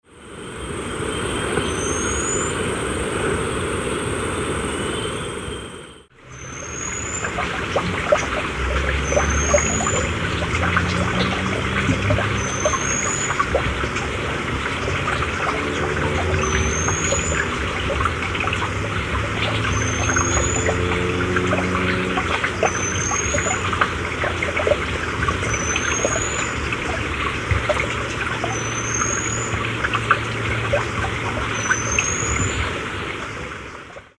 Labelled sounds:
Black-streaked Puffbird (Malacoptila fulvogularis)
- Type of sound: song
- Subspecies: fulvogularis
- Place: Napo: Cord. de los Guacamayos (1700-1800 m), Ecuador
- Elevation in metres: 1700
- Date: 1997-08-02